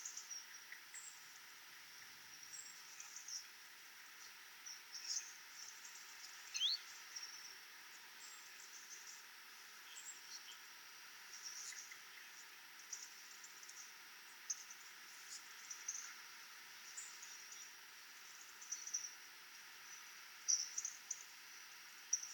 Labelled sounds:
Common Rosefinch (Carpodacus erythrinus)